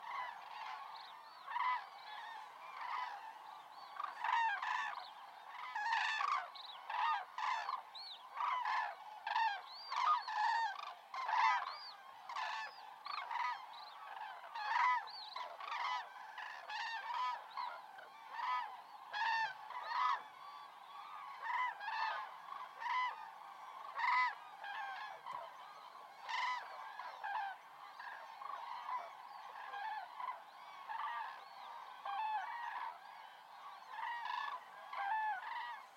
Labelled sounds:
Common Crane (Grus grus)
- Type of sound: flight call
- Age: adult, juvenile
- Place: Poleski NP, Gmina Urszulin, Włodawa County, Lublin Voivodeship, Poland
- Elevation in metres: 170
- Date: 2022-09-19 5:45